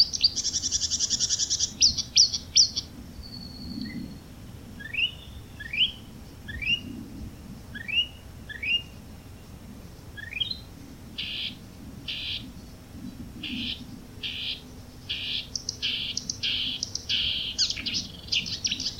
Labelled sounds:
Marsh Warbler (Acrocephalus palustris)
- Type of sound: song